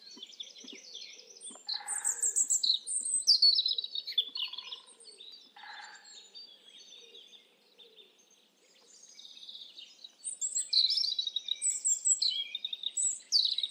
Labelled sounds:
European Robin (Erithacus rubecula)
- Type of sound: song
- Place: Oder-Spree (near Storkow (Mark)), Brandenburg, Germany
- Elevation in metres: 40
- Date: 2020-03-23 07:12